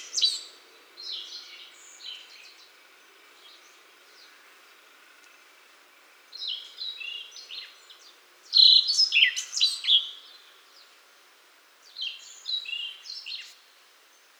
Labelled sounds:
Orange-billed Nightingale-Thrush (Catharus aurantiirostris)
- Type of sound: song